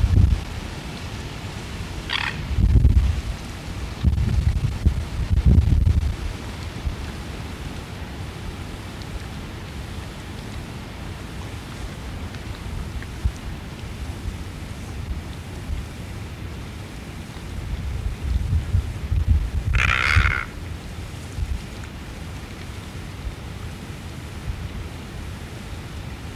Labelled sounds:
Greater Crested Tern (Thalasseus bergii)
- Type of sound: call
- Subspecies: cristatus
- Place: near Cassidy International Airport, Kiritimati, Kiribati
- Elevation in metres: 0